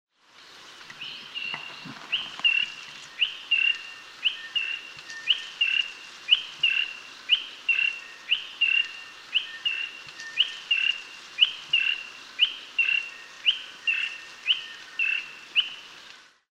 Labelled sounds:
Greater Honeyguide (Indicator indicator)
- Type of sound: song
- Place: Kasanka National Park, Northern Province, Zambia
- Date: 2016-09-23 06:30